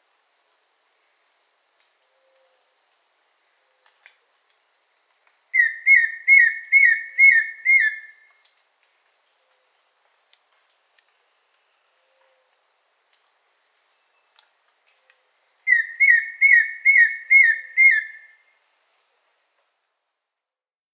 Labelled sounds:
White-shouldered Antbird (Percnostola melanoceps)
- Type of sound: song